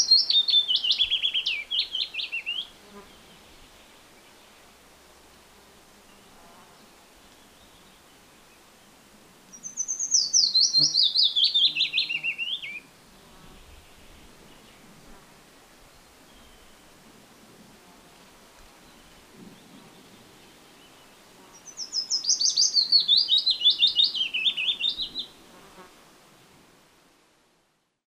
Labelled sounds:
Willow Warbler (Phylloscopus trochilus)
- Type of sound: song